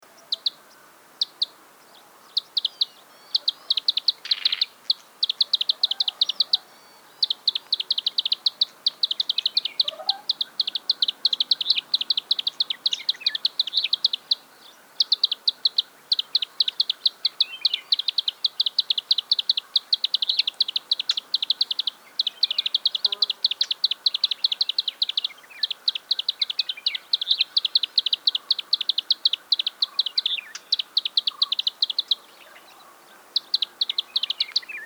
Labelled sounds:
Plain Prinia (Prinia inornata)
- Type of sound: call
- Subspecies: franklinii
- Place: above Deshadan Hotel, Munnar, Pallivasal, Idukki, Kerala, India
- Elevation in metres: 1700
- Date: 2016-02-05 08:26